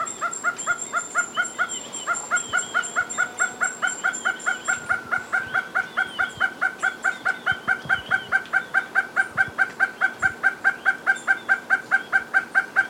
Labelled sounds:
Utcubamba Tapaculo (Scytalopus intermedius)
- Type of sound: song